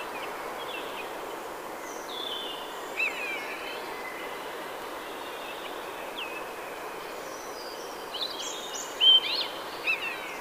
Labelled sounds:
Common Buzzard (Buteo buteo)